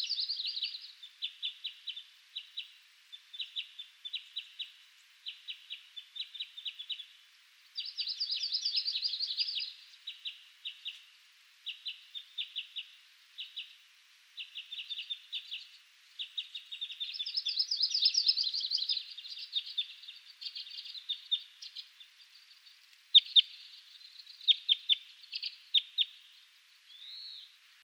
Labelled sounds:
Myrtle Warbler (Setophaga coronata)
- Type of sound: song